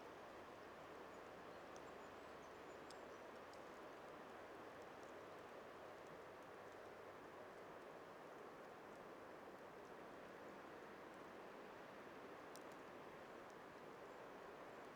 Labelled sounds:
Hazel Grouse (Tetrastes bonasia)
- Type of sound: song